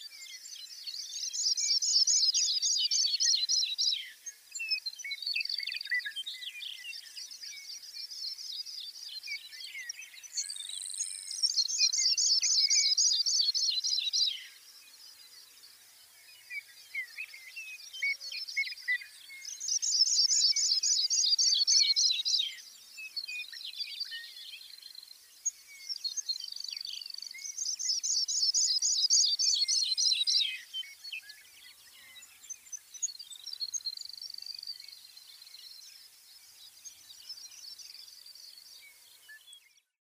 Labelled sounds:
Sprague's Pipit (Anthus spragueii)
- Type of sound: flight song